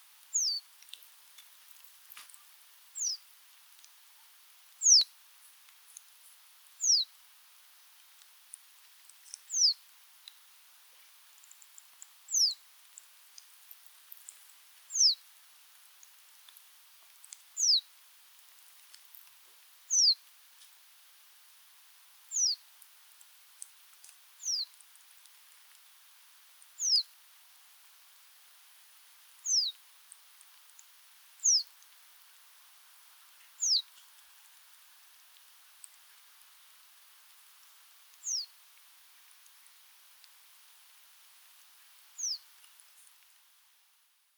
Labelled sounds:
Common Reed Bunting (Emberiza schoeniclus)
- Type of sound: call